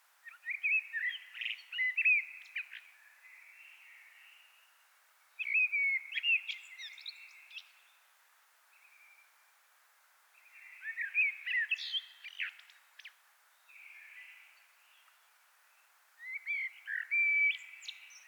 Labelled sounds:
Common Blackbird (Turdus merula)
- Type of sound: song
- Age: adult
- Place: Stolowe Mts. National Park (near Kudowa-Zdrój), Kłodzko County, Lower Silesian Voivodeship, Poland
- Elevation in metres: 750
- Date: 2020-03-29 4:55